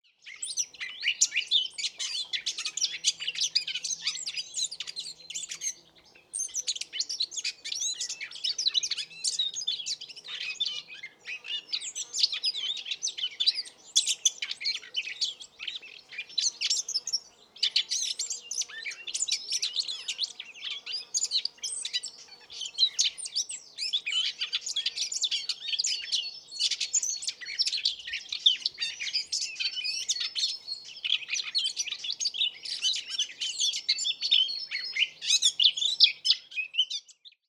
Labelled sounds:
Eurasian Blackcap (Sylvia atricapilla)
- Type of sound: subsong
- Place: Cordes-sur-Ciel, Tarn, Occitanie, France
- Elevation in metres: 260
- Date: 2023-03-26 11:30
- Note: Same bird as XC788430 and XC788449. High-pass filtered. fr-2le + pro mini parabolic + pip mic + vxlr pro